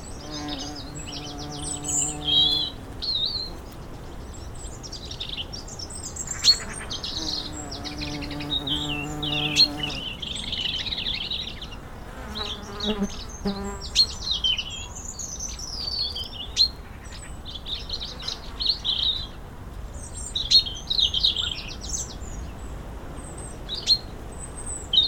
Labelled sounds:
European Robin (Erithacus rubecula)